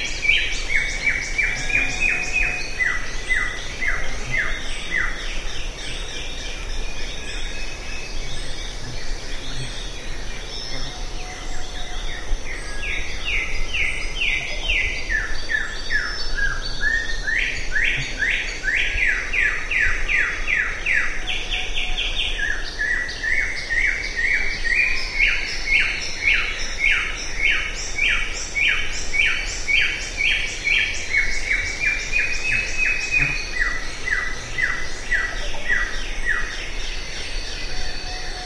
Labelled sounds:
Olive Tanager (Chlorothraupis frenata)
- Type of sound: dawn song